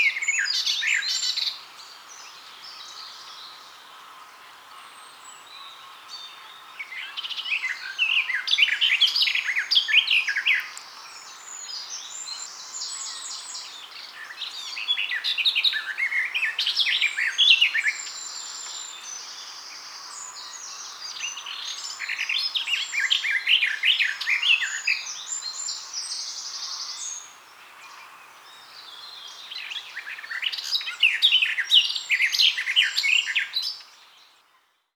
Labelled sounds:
Garden Warbler (Sylvia borin)
- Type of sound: song